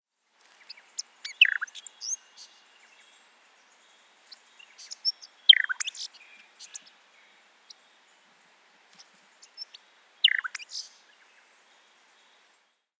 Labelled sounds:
Brown Thornbill (Acanthiza pusilla)
- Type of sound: song
- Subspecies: pusilla
- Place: Mummel Gulf National Park, New South Wales, Australia
- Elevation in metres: 1200
- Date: 2019-07-26 08:30